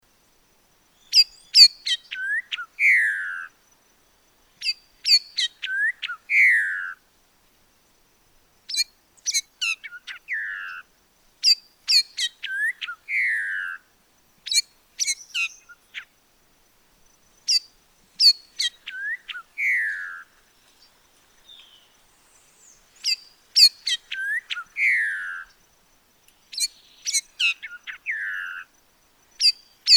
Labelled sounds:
Blue-grey Saltator (Saltator coerulescens)
- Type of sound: song
- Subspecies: azarae
- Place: Wildsumaco, 5km NW Guagua Sumaco, Napo, Ecuador
- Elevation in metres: 1300
- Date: 2011-01-27 12:30